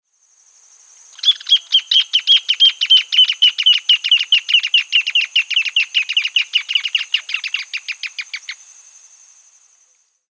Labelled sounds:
Greater Thornbird (Phacellodomus ruber)
- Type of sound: song
- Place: Argentina Colonia Pellegrini-Laguna Ibera, Corrientes, Argentina